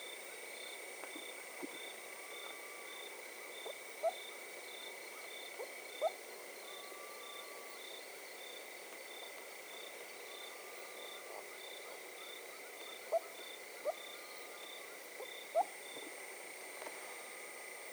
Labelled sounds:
Pauraque (Nyctidromus albicollis)
- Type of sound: call